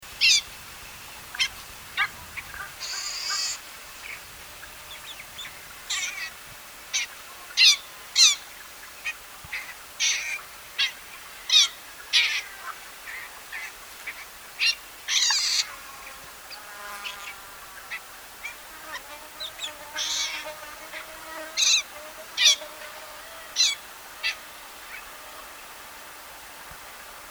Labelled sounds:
Trumpeter Finch (Bucanetes githagineus)
- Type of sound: call
- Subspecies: amantum
- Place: Vega de Rio Palmas, Fuerteventura, Spain
- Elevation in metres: 220
- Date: 2016-08-14